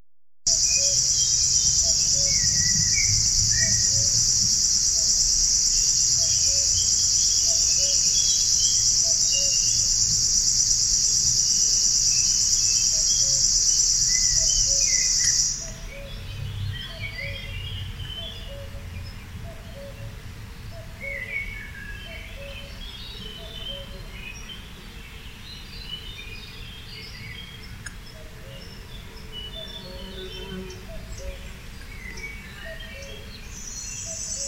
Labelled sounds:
River Warbler (Locustella fluviatilis)
- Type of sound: song
- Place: Gmina Żmigród, milicki, Dolnośląskie, Poland
- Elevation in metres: 100
- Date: 2020-06-11 18:28